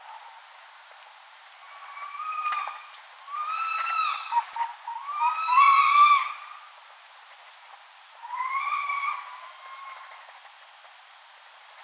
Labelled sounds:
Northern Saw-whet Owl (Aegolius acadicus)
- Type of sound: Wail and Toot, alarm call
- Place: Bridgeport State Park, Okanogan County, Washington, United States
- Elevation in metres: 300
- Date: 2019-12-29 06:00
- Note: Birds reacting to a skiew call of a Boreal Owl I played. It was the only skiew I had to play